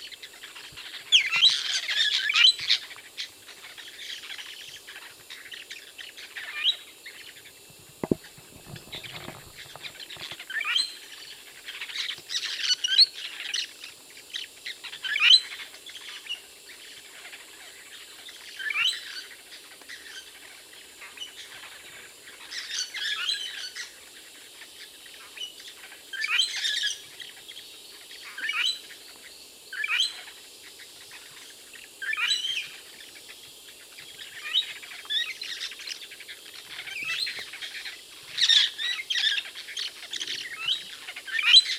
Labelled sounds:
Brown-hooded Parrot (Pyrilia haematotis)
- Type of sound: call